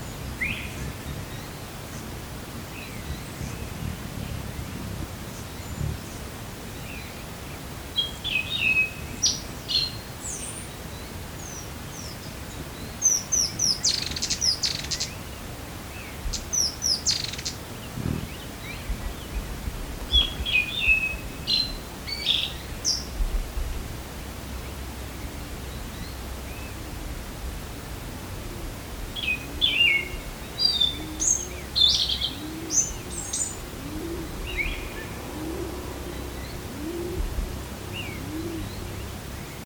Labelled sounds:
Andean Slaty Thrush (Turdus nigriceps)
- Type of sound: song